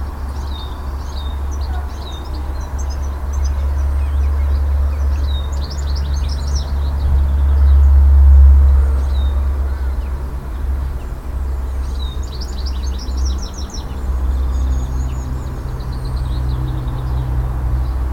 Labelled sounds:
European Goldfinch (Carduelis carduelis)
- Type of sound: song